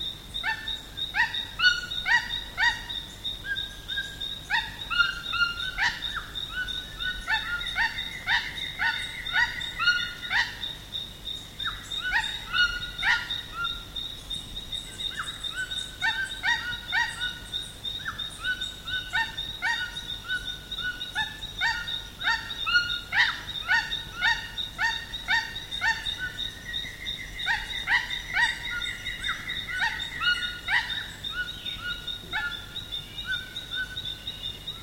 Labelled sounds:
White-throated Toucan (Ramphastos tucanus)
- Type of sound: song